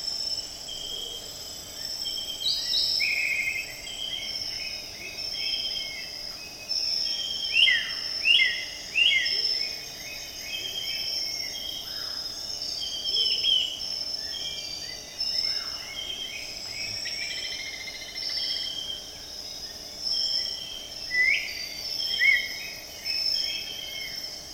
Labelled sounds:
Lawrence's Thrush (Turdus lawrencii)